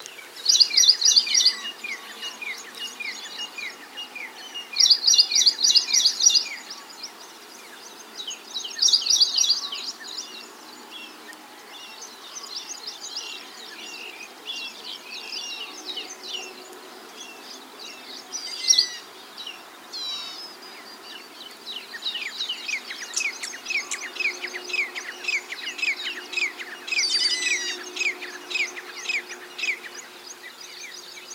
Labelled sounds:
Ashy Prinia (Prinia socialis)
- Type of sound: song
- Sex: male
- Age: adult
- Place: Bharatpur (near Malah), Bharatpur Division, Rajasthan, India
- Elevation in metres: 170
- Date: 2023-02-22 08:00
- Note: Two in bushes in fields near Mallah